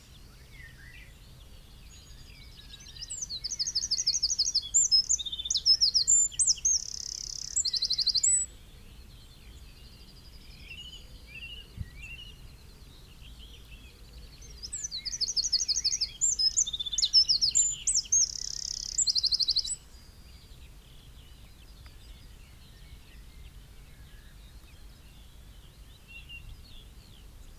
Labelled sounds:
Eurasian Wren (Troglodytes troglodytes)
- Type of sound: song